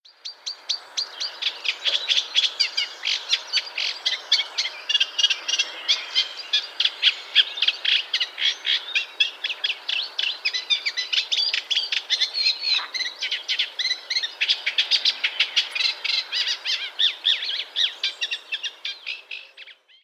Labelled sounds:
Eurasian Reed Warbler (Acrocephalus scirpaceus)
- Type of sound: song
- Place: Geel, Antwerpen, Vlaanderen, Belgium
- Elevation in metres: 20
- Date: 2020-05-02 21:10